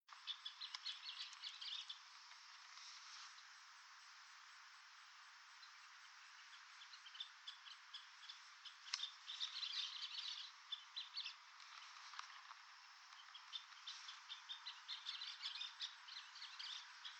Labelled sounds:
Scissor-tailed Flycatcher (Tyrannus forficatus)
- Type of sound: call
- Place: Norman, Cleveland County, Oklahoma, United States
- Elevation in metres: 360
- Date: 2019-10-01 08:13
- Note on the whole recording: Multiple individuals recorded. At least three male STFL sighted. Recording underwent highpass filter (1000 Hz) and a lowpass filter (5000 Hz) in Audacity. Recorded with a Marantz PMD 561 Digital Recorder and a Sennheiser MKE Shotgun Microphone